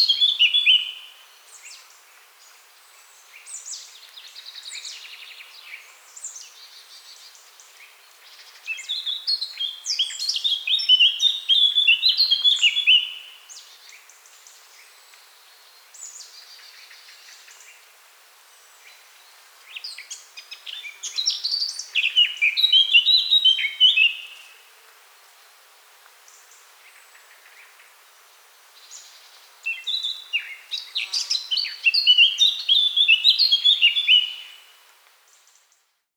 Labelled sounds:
Eurasian Blackcap (Sylvia atricapilla)
- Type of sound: song